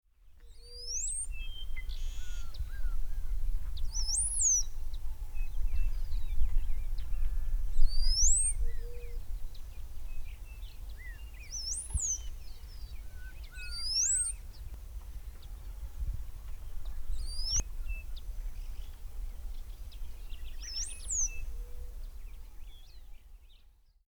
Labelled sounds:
Grey-winged Inca Finch (Incaspiza ortizi)
- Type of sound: song
- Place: above Hacienda Limon, Maranon Valley, Peru
- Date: 2008-11-13 15:00